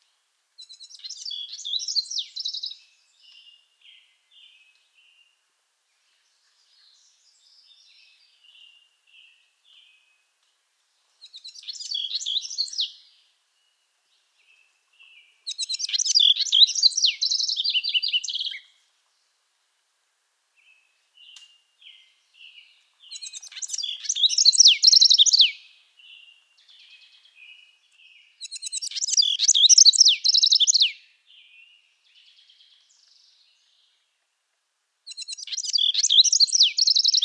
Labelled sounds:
House Wren (Troglodytes aedon)